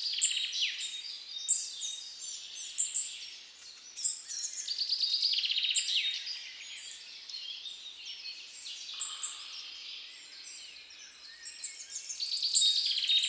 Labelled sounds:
Hawfinch (Coccothraustes coccothraustes)
- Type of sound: call